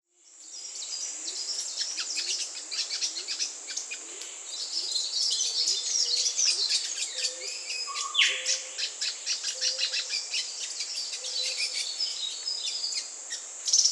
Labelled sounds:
Large-billed Scrubwren (Sericornis magnirostra)
- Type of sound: call, song
- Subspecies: viridior
- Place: Mona Mona, Mareeba Shire, Queensland, Australia
- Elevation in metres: 460
- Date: 2023-02-09 08:30